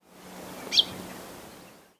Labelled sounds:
Common Chaffinch (Fringilla coelebs)
- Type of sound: call
- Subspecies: spodiogenys
- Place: Djebel Zaghouan, Zaghouan, Tunisia
- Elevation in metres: 700
- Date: 2016-02-25 11:00